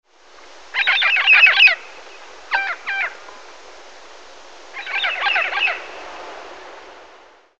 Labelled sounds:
Scaly-naped Amazon (Amazona mercenarius)
- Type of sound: call
- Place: Siberia-Comapara, Santa Cruz, Bolivia
- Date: 1997-03-23